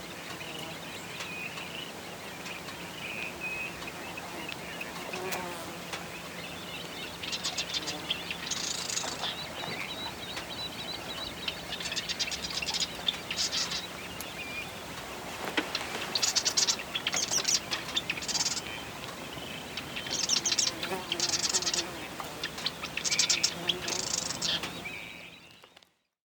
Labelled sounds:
Marsh Wren (Cistothorus palustris)
- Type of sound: song